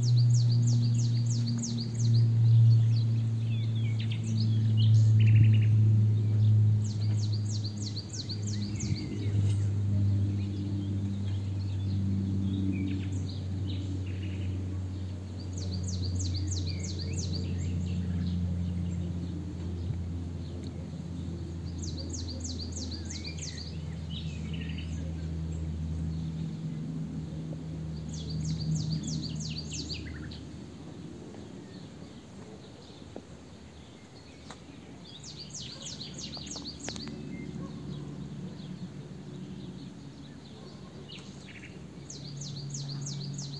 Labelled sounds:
Coal Tit (Periparus ater)
- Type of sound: song